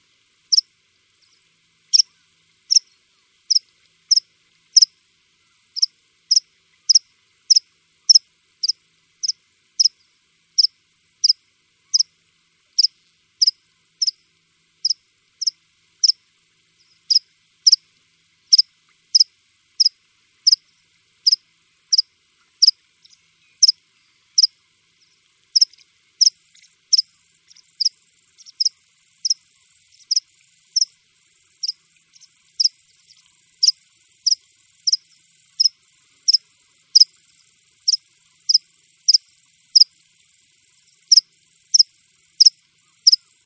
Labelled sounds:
Meadow Pipit (Anthus pratensis)
- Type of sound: alarm call